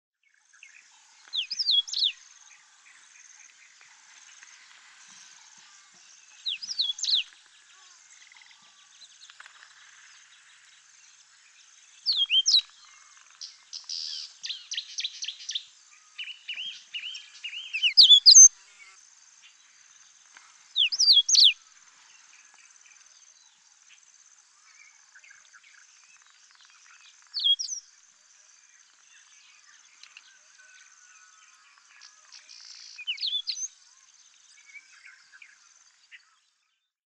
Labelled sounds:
Yellow-fronted Canary (Crithagra mozambica)
- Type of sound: song
- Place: River wetland east of Mbala, Northern province, Zambia
- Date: 2016-09-16 09:30